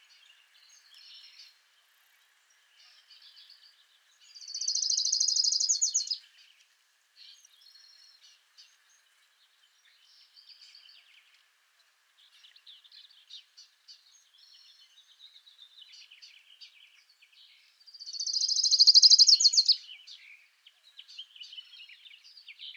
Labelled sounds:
Lucy's Warbler (Leiothlypis luciae)
- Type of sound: song